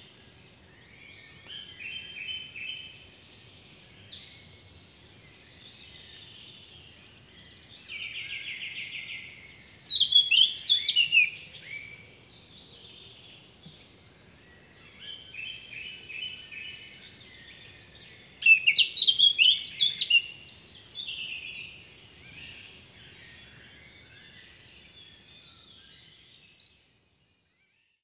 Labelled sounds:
Eurasian Blackcap (Sylvia atricapilla)
- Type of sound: song